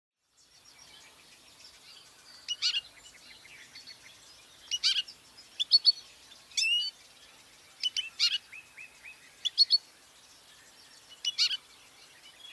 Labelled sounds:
Lawrence's Goldfinch (Spinus lawrencei)
- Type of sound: call, flight call, song
- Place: Bird and Butterfly Garden, Tijuana River Valley Regional Park, San Diego Co, California, United States
- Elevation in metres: 10
- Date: 2021-05-16 06:58
- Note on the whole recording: song starts at 1:29, flight calls at end of recording